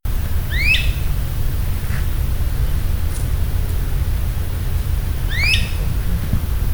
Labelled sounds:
Great Crested Flycatcher (Myiarchus crinitus)
- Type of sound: song
- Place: Pipeline Road, Soberania National Park, Panama
- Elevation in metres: 70
- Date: 2017-03-01 09:30